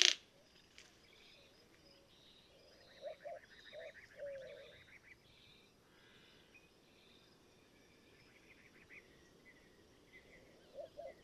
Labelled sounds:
Greater Roadrunner (Geococcyx californianus)
- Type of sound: bill rattle